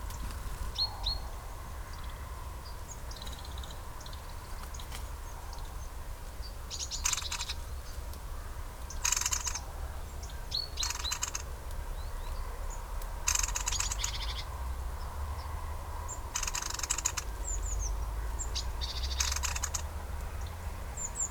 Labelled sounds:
Mistle Thrush (Turdus viscivorus)
- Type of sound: call